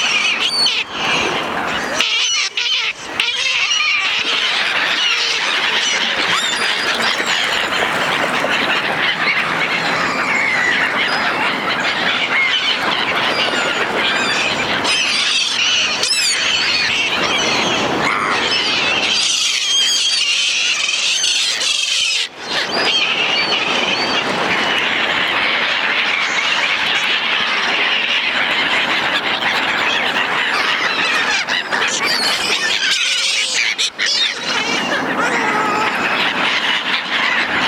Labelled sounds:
Common Gull (Larus canus)
- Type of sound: flight call